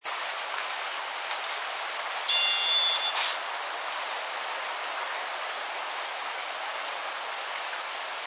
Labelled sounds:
White-eared Solitaire (Entomodestes leucotis)
- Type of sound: song
- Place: Siberia cloud forest, Bolivia